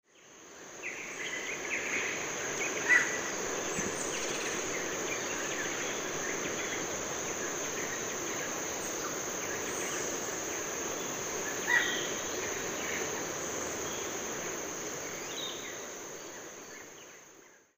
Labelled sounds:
Mao (Gymnomyza samoensis)
- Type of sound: call
- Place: Upolu, Vaisigano Valley, Afiamalu area, Western Samoa
- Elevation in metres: 700
- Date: 2012-07-18 07:50
- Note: Same bird as XC 110552. Bird calling in higher strata of secondary forest. Equipment used: Telinga pro7 Stereo Dat Mic, Sound Devices 702